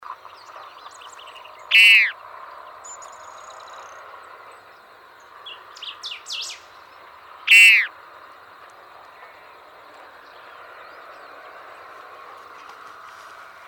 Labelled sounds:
Suiriri Flycatcher (Suiriri suiriri)
- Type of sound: call, song
- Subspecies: suiriri
- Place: Barra do Quaraí, Brazil
- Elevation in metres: 70
- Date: 2004-08-27 08:57